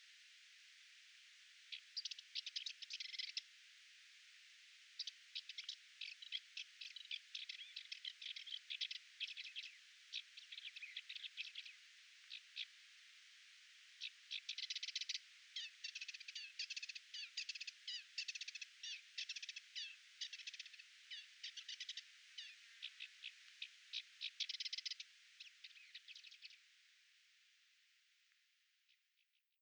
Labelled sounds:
Cyprus Warbler (Curruca melanothorax)
- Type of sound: song